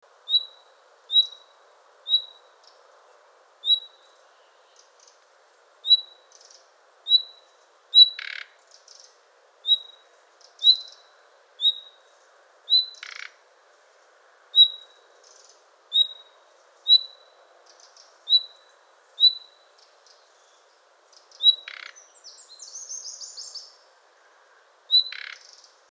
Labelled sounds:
Common Nightingale (Luscinia megarhynchos)
- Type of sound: call
- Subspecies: megarhynchos
- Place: Forêt de Sénart (near Draveil), Essonne, Île-de-France, France
- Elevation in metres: 90
- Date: 2004-08-03 06:00
- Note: The two classic calls